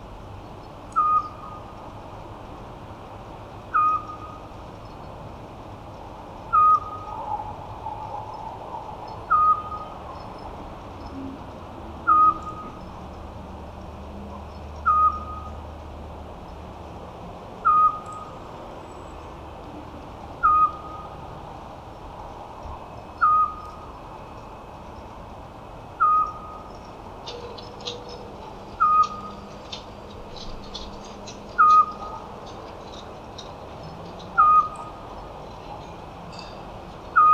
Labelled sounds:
Eurasian Scops Owl (Otus scops)
- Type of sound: song